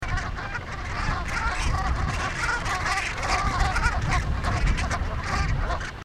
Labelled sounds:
Brant Goose (Branta bernicla)
- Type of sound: call
- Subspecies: bernicla
- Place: Castle Point District (near Canvey Island), Essex, England, United Kingdom
- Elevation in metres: 0
- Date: 2013-10-13 11:30